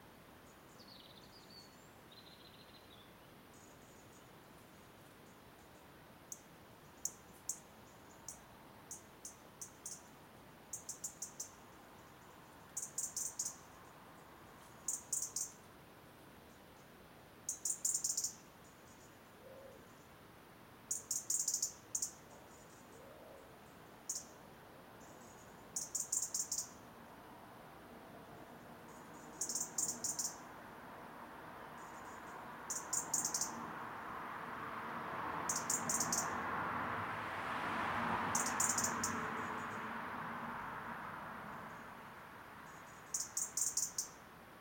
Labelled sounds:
European Robin (Erithacus rubecula)
- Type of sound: call, song
- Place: Great Britain (near Malmesbury), Wiltshire, England, United Kingdom
- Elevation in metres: 80
- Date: 2020-08-31 05:40
- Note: Singing robin at dawn, then ticking with another individual close by